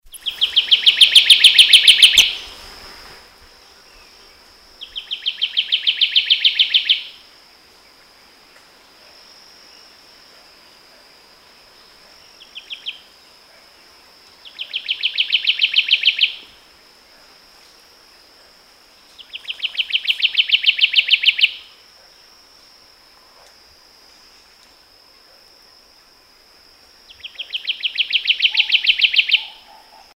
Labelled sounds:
Evergreen Forest Warbler (Bradypterus lopezi)
- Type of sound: song
- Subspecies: camerunensis
- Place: Mount Cameroon, Cameroon
- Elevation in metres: 1500
- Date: 2012-03-27
- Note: lopezi group consisting of lopezi, camerunensis, barakae, and manengubae were considered separate from the mariae group consisting of mariae, usambarae, ufipae, granti, and boultoni